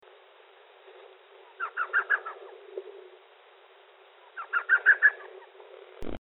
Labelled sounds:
Elf Owl (Micrathene whitneyi)
- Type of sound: song
- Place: La Colorada, Santa Catarina, Nuevo Leon, Mexico
- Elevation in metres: 900
- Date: 2022-05-14 21:30